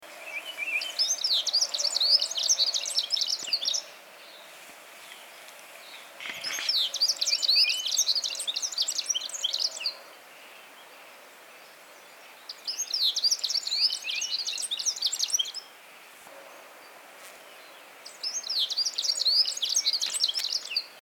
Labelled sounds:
Cape Canary (Serinus canicollis)
- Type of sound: song
- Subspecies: canicollis
- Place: Harold Porter Botanical garden, Betty's Bay, Western Cape, South Africa
- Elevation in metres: 40
- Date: 2019-11-20 10:07